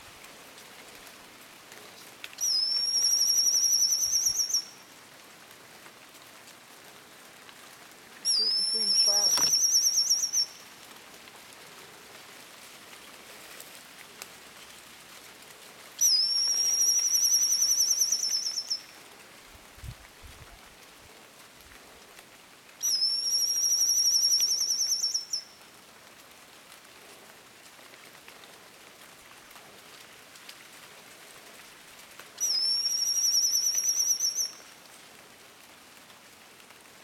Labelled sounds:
White-rumped Hawk (Parabuteo leucorrhous)
- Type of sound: call
- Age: juvenile
- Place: Chical road, Carchi, Ecuador
- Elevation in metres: 2100
- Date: 2014-07-16 15:00
- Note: Recorded with a Canon 7D camera. Called from different perches along the road for over half an hour. No adults were seen